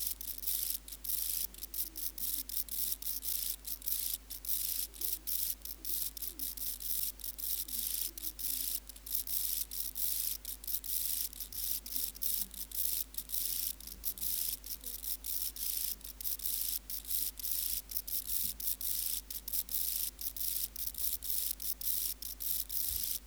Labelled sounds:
Chorthippus karelini
- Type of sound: courtship song